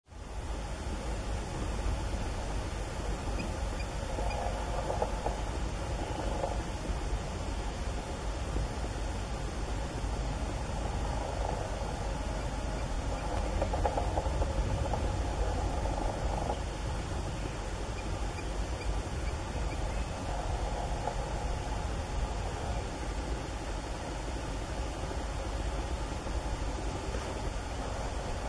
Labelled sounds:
Little Grebe (Tachybaptus ruficollis)
- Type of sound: call, flight call
- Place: Zeleneč, Czech Republic, Prague-East District, Central Bohemian Region
- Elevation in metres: 220
- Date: 2014-07-05 00:02